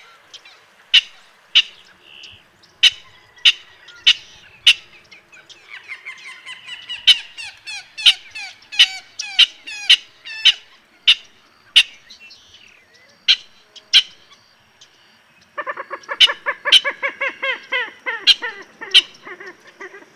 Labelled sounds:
King Rail (Rallus elegans)
- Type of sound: call